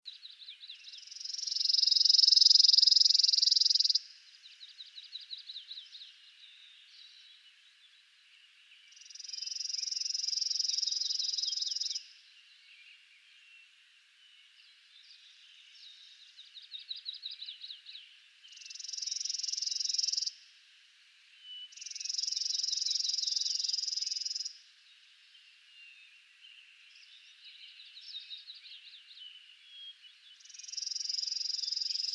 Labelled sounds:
Chipping Sparrow (Spizella passerina)
- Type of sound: song
- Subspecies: arizonae
- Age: adult
- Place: Provo River Valley, Wasatch County, Utah, United States
- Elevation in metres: 2400
- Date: 2018-06-17 04:46
- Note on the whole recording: not seen; from low on a pine sapling; Shady Dell CG